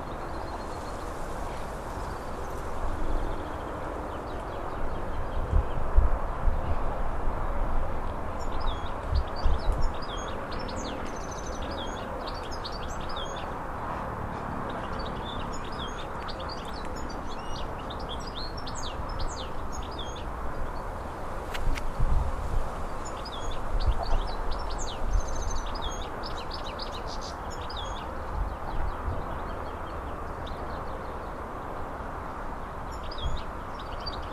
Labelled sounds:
European Goldfinch (Carduelis carduelis)